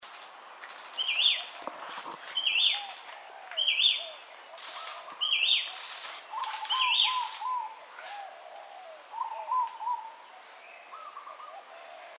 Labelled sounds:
Oahu Elepaio (Chasiempis ibidis)
- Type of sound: song
- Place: Kuliou'ou trail, Oahu, Hawaii, United States
- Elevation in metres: 200
- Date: 2014-04-06 12:00
- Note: Natural vocalizations from a male about 2-5m up in midstory of dry mostly-exotic woodland in canyon. Tried to edit out the talking and camera shutters from the tour group, but could only do so much